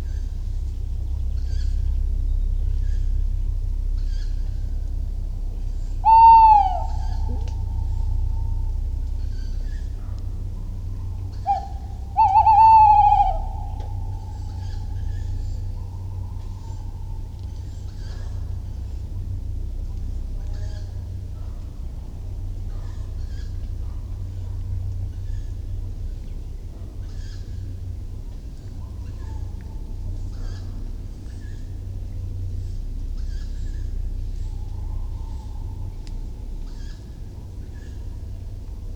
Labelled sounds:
Tawny Owl (Strix aluco)